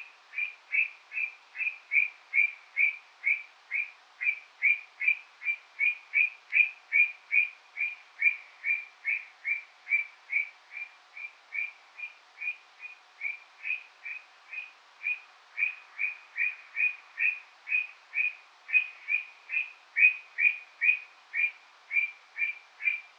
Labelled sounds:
Pied Avocet (Recurvirostra avosetta)